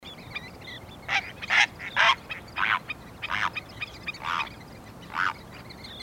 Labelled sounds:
Great Blue Heron (Ardea herodias)
- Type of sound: call
- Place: Glendale Recharge Ponds, Maricopa County, Arizona, United States
- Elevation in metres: 320
- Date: 2014-08-13 11:09